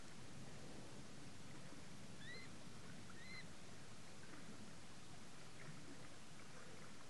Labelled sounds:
Little Grebe (Tachybaptus ruficollis)
- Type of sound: nocturnal flight call
- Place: Derrynafinnia, County Cork, Ireland
- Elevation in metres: 0
- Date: 2022-09-23 00:00